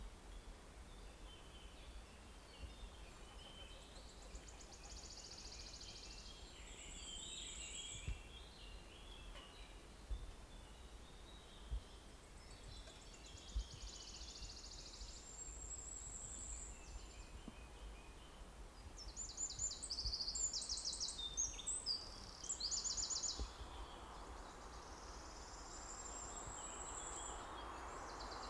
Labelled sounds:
Wood Warbler (Phylloscopus sibilatrix)
- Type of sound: song
- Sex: male
- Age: adult
- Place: Arrondissement d'Autun (near Autun), Saône-et-Loire, Bourgogne-Franche-Comté, France
- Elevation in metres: 550
- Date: 2022-06-04 13:43